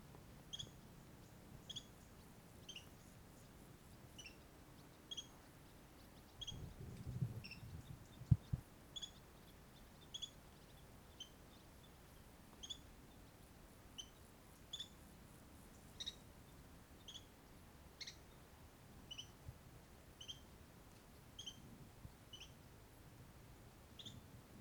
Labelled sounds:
Water Rail (Rallus aquaticus)
- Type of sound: call
- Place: Gmina Góra (near Radosław), górowski, Dolnośląskie, Poland
- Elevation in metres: 80
- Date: 2021-08-28 13:15
- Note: Small reed bed in the the small river. Recorder Zoom Zoom H5+ Sennheiser MKE 600. No edit. The same bird as on XC672703